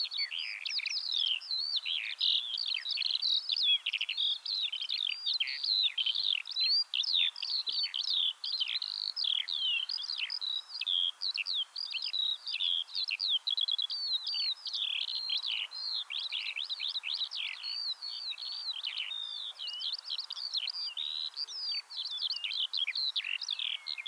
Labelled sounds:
Eurasian Skylark (Alauda arvensis)